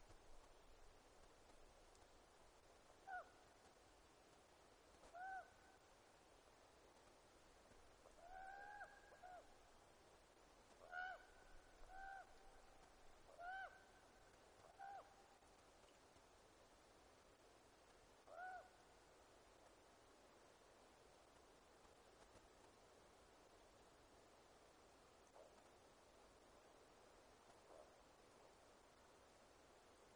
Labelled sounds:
Northern Raven (Corvus corax)
- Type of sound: call